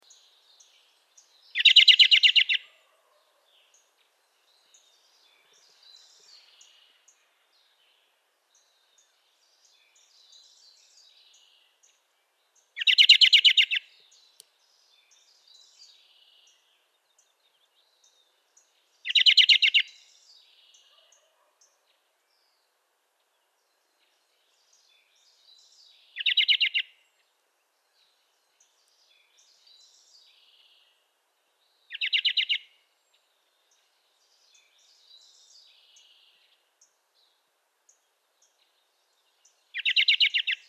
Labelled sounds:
American Robin (Turdus migratorius)
- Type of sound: call
- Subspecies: propinquus
- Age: adult
- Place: Rucker Canyon, Chiricahua Mountains, United States
- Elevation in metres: 1800
- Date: 2020-05-05 05:45
- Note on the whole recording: calling from an interior perch 4 m up on the side of an oak tree; changes call type after 2:24